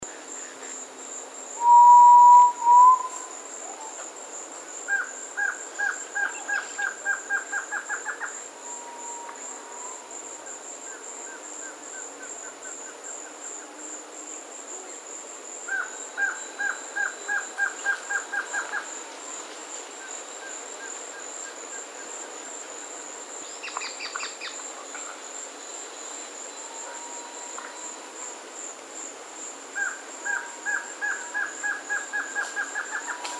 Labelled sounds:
Red-legged Tinamou (Crypturellus erythropus)
- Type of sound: song
- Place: Sabakoe Rd, Suriname
- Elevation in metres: 20
- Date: 2011-03-15 10:30
- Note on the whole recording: Response to whistled imitation from unseen bird on ground within 4m tall trees on white sand